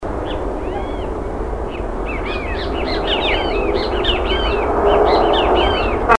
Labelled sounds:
Great Kiskadee (Pitangus sulphuratus)
- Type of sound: song
- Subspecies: rufipennis
- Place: Arroyo Leon (a 2 km de la sede Norte de la Universidad del Atlantico), Barranquilla, Atlantico, Colombia
- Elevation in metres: 4
- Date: 2001-05-11 08:37